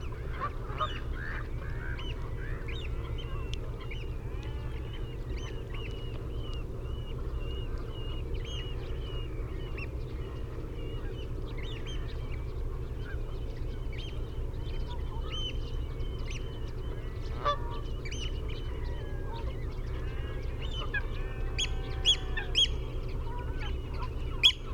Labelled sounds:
Canada Goose (Branta canadensis)
- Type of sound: call